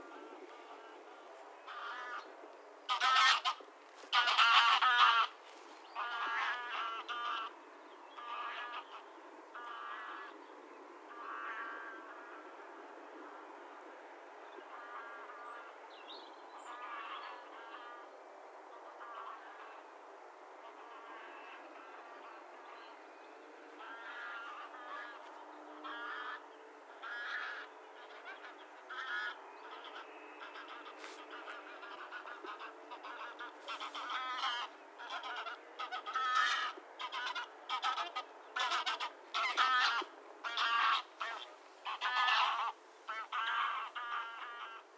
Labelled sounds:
Greylag Goose (Anser anser)
- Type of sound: call
- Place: Momas, Pyrénées-Atlantiques, Nouvelle-Aquitaine, France
- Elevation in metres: 150
- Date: 2021-03-16 17:00